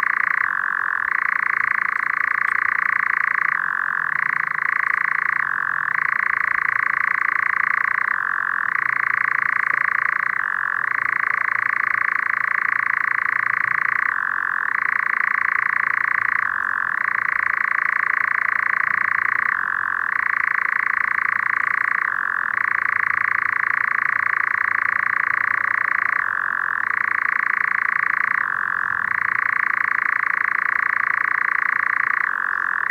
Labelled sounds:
European Nightjar (Caprimulgus europaeus)
- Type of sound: song